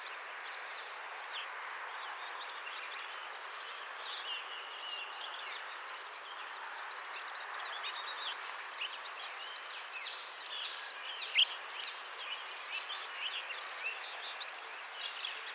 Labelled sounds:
Water Pipit (Anthus spinoletta)
- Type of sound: flight call, odd call
- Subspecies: spinoletta
- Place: Gif-sur-Yvette, Essonne, Île-de-France, France
- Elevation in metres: 70
- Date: 2020-01-11 08:30